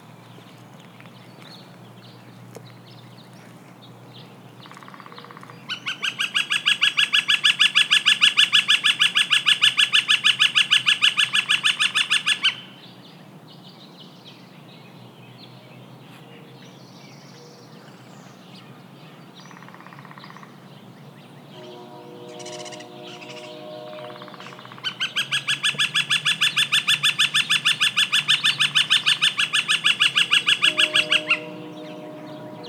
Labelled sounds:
Northern Flicker (Colaptes auratus)
- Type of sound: call